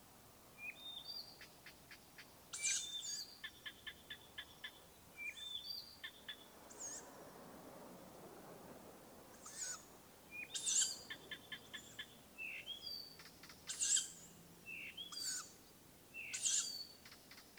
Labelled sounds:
Tawny Owl (Strix aluco)
- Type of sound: begging call